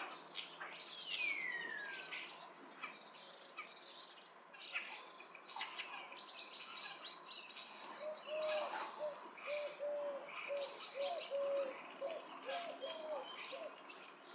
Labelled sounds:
Common Starling (Sturnus vulgaris)
- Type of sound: song